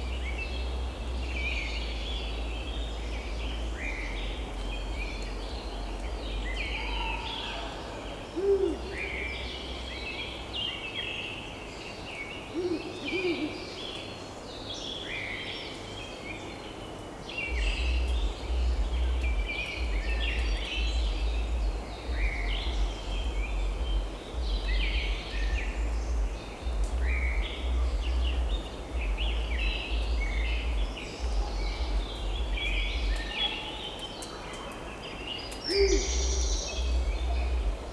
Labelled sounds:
Ural Owl (Strix uralensis)